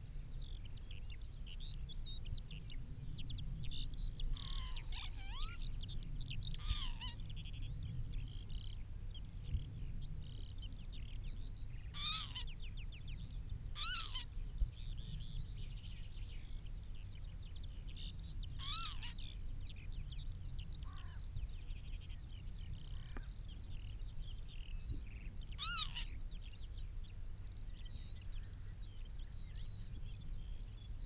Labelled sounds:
Northern Lapwing (Vanellus vanellus)